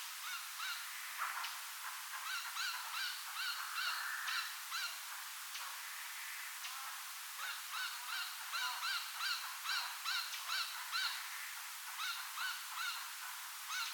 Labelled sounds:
Shelley's Greenbul (Arizelocichla masukuensis)
- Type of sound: call